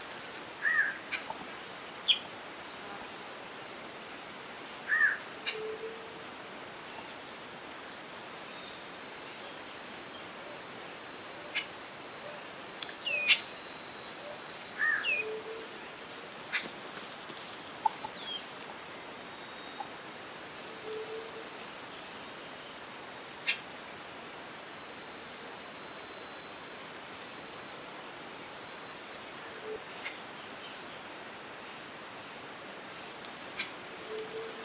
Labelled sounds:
Black-crowned Tityra (Tityra inquisitor)
- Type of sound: song